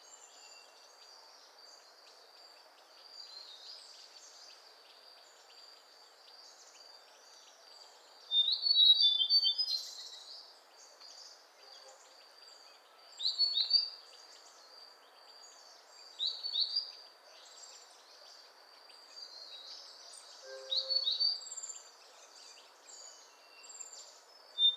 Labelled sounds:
Lesser Shortwing (Brachypteryx leucophris)
- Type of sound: song